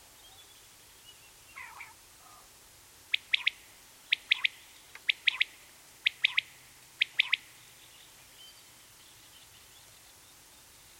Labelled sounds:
Common Quail (Coturnix coturnix)
- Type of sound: song